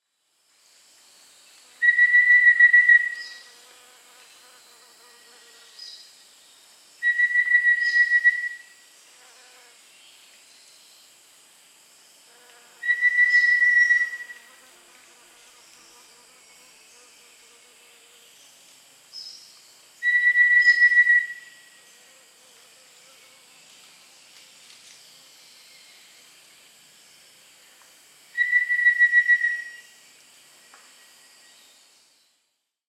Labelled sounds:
Rufous-fronted Babbler (Cyanoderma rufifrons)
- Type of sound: song
- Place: Kubah National Park, near Kuching, Sarawak, Malaysia
- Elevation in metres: 280
- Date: 2015-07-17 07:30